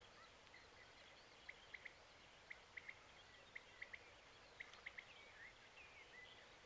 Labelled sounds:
Common Quail (Coturnix coturnix)
- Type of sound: song
- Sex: male
- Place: Poretskiy rayon, Chuvashia, Russian Federation
- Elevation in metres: 80
- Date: 2013-04-21 05:00